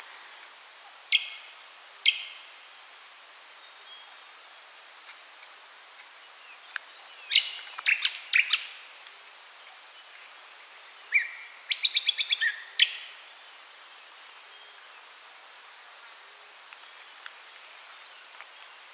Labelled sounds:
Indonesian Honeyeater (Lichmera limbata)
- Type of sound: song
- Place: Lewa, Sumba, Indonesia
- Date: 2019-08-07 16:32
- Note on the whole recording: Possibly same individual from my recording one day apart